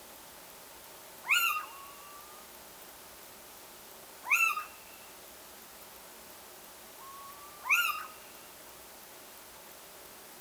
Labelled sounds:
Little Owl (Athene noctua)